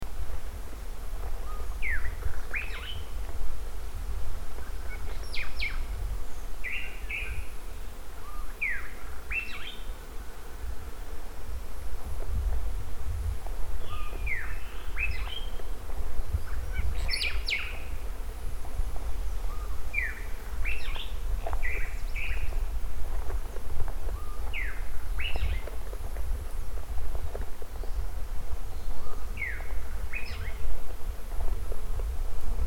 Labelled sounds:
Golden-winged Cacique (Cacicus chrysopterus)
- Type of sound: song
- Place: Forestal Belga (Cruce Caballero), San Pedro, Misiones, Argentina
- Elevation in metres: 420
- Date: 2019-10-13 10:00
- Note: BLL521-21 "AVES ARGENTINAS/AOP Inventario Fauna"